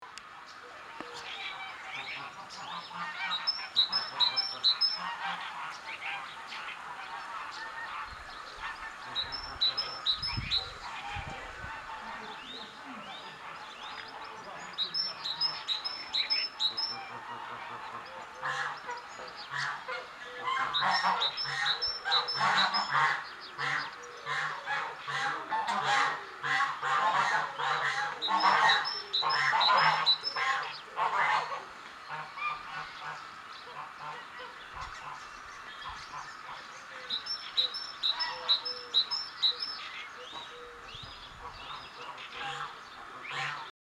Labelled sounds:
Great Tit (Parus major)
- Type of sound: song
- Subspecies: major
- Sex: male
- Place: Toky, Pidvolochys'kyi district, Ternopil's'ka oblast, Ukraine
- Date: 2016-05-15 19:27